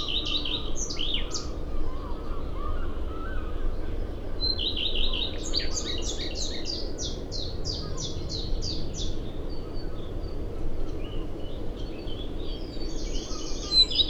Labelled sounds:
Common Redstart (Phoenicurus phoenicurus)
- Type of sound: song